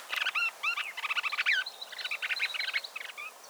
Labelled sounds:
Suiriri Flycatcher (Suiriri suiriri)
- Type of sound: call
- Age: adult
- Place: Barra do Quaraí, Rio Grande do Sul, Brazil
- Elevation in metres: 50
- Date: 2023-07-27